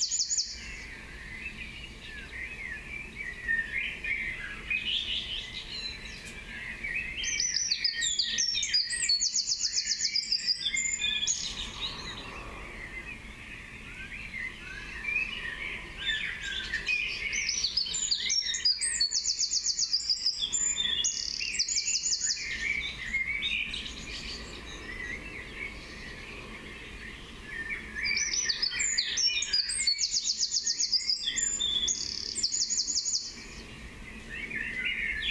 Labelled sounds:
Eurasian Wren (Troglodytes troglodytes)
- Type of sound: song